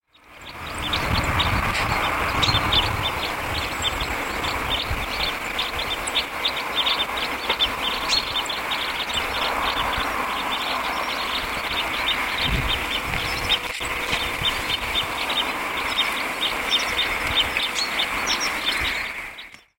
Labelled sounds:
Parrot Crossbill (Loxia pytyopsittacus)
- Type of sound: flight call
- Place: Sankt-Peter-Böhl, Nordfriesland, Schleswig-Holstein, Germany
- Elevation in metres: 10
- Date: 2013-10-01 08:30